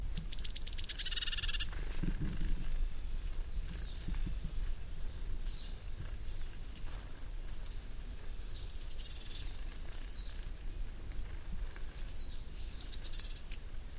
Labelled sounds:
Bridled Titmouse (Baeolophus wollweberi)
- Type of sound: call
- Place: San Augustin Etla, camino al bosque, Mexico
- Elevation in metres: 1900
- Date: 2017-01-01 07:30
- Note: wildtronics mono amplified DR05 equipment handled